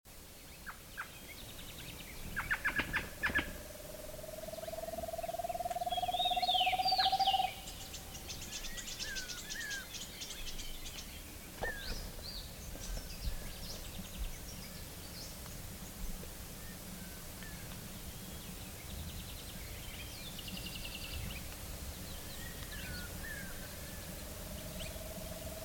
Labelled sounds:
Undulated Antpitta (Grallaria squamigera)
- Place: Embalse del Sisga, vereda Arizona, Bosque alto andino, Colombia
- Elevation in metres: 2400
- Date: 1999-02-18